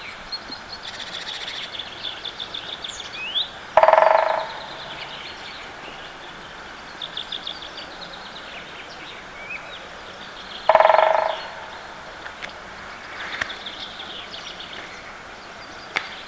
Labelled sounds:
White-backed Woodpecker (Dendrocopos leucotos)
- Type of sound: drumming